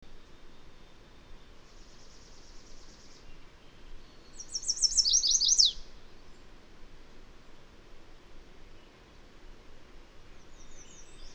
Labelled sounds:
Chestnut-sided Warbler (Setophaga pensylvanica)
- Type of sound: song
- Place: Lac-Supérieur, Les Laurentides Regional County Municipality, Quebec, Canada
- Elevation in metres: 320
- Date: 2008-06-04